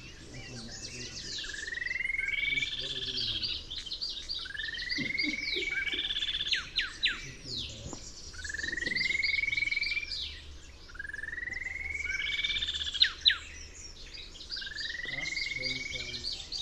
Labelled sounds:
Grey-capped Warbler (Eminia lepida)
- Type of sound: song